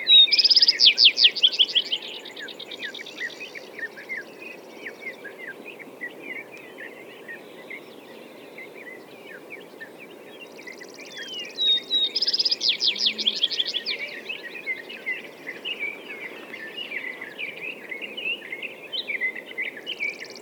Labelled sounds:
Vesper Sparrow (Pooecetes gramineus)
- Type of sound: song